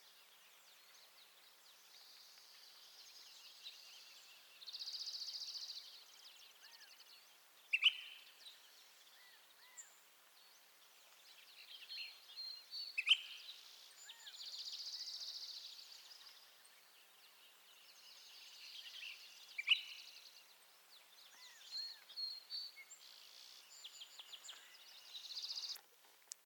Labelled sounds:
Ash-throated Flycatcher (Myiarchus cinerascens)
- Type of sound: call